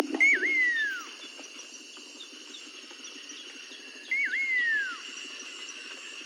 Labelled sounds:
Great Eared Nightjar (Lyncornis macrotis)
- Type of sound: song
- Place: Linggi, Simeulue, Indonesia
- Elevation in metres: 50
- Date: 2019-07-12 04:30